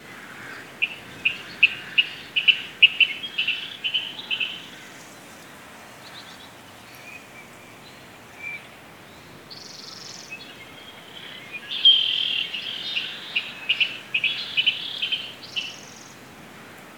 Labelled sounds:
Virginia Rail (Rallus limicola)
- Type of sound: call
- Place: Magnuson Park Frog Ponds, Washington, United States
- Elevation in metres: 10
- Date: 2016-02-13 08:30
- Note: Habitat was a brushy pond edge with lots of shrubby growth. Recording was filtered and amplified